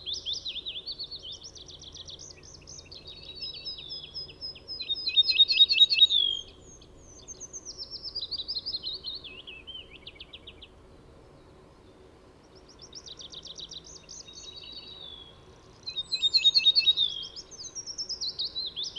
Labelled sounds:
Ortolan Bunting (Emberiza hortulana)